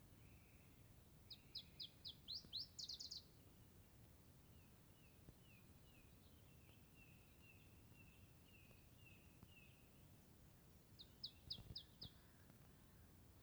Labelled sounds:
Iberian Chiffchaff (Phylloscopus ibericus)
- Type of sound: song
- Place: Great Britain (near Newburgh), Aberdeenshire, Scotland, United Kingdom
- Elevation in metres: 10
- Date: 2019-05-20 15:00